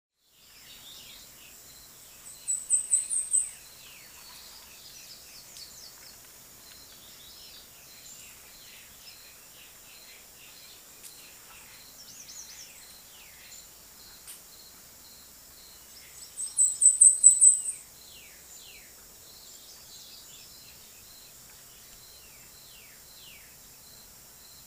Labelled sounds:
Blackpoll Warbler (Setophaga striata)
- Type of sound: song
- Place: River Lakes Conservation Area near Viera, Brevard Co, Florida, United States
- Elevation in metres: 0
- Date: 2018-05-09 08:22